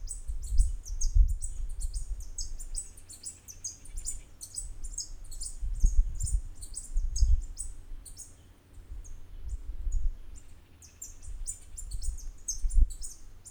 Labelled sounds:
Lesser Violetear (Colibri cyanotus)
- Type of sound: song